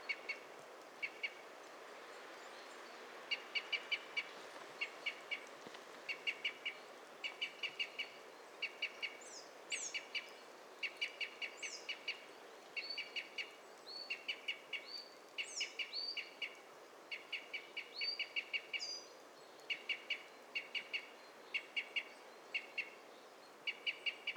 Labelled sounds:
Red Crossbill (Loxia curvirostra)